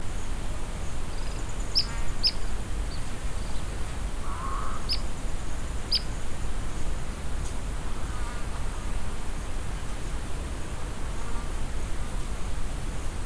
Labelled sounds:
Little Bee-eater (Merops pusillus)
- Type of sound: call
- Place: Kitwe Tailings Dam, Kitwe, Copperbelt, Zambia
- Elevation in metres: 1200
- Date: 2013-10-30 16:30
- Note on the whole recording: different birds from previous recordings from this site